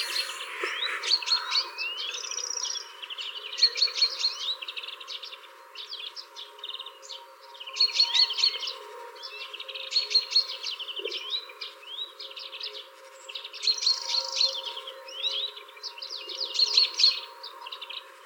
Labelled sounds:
European Greenfinch (Chloris chloris)